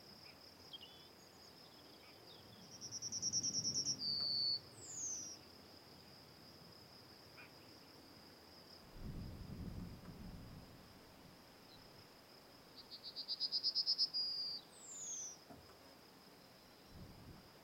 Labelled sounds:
Yellowhammer (Emberiza citrinella)
- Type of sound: song